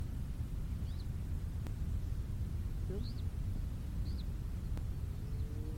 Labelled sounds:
Eurasian Skylark (Alauda arvensis)
- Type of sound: flight call
- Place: Vijfhoek Diemen, Netherlands
- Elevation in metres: 0
- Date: 2023-10-08 12:30